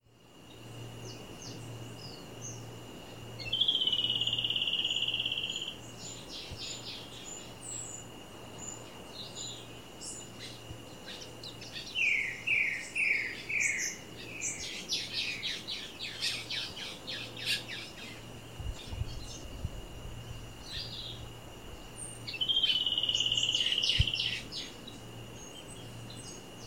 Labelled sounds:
Trilling Gnatwren (Ramphocaenus melanurus)
- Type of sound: song
- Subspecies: rufiventris
- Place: Bahía Drake, Provincia de Puntarenas, Costa Rica
- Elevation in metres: 20
- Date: 2020-01-19 17:00
- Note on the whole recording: mystery churring call in background at around 11 seconds